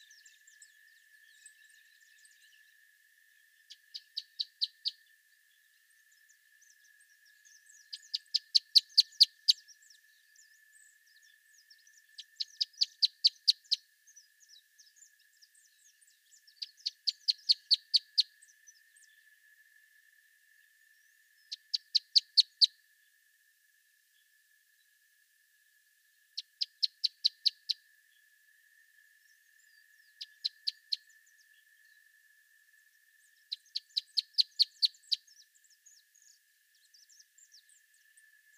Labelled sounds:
Bolivian Earthcreeper (Tarphonomus harterti)